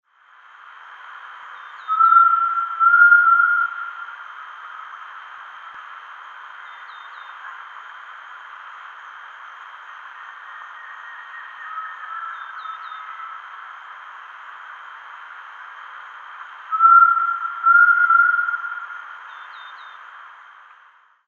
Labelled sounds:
Undulated Tinamou (Crypturellus undulatus)
- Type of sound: song
- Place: Yaguarete Forest, San Pedro, Paraguay
- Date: 2000-08-07